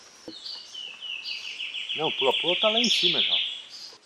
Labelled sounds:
Buff-rumped Warbler (Myiothlypis fulvicauda)
- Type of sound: song
- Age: adult
- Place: Sinop, Chácaras Dissol, Mato Grosso, Brazil
- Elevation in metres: 380
- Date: 2022-09-20 8:09
- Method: in the hand